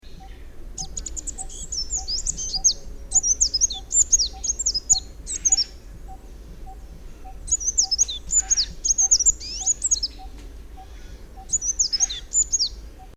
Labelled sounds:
Purple-rumped Sunbird (Leptocoma zeylonica)
- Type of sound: song
- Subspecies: flaviventris
- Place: Phansad, Raigad, Maharashtra, India
- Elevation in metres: 220
- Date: 2013-03-13 08:53